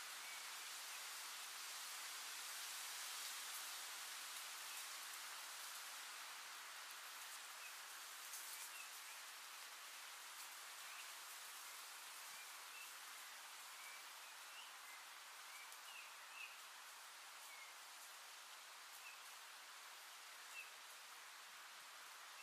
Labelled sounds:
Spot-breasted Oriole (Icterus pectoralis)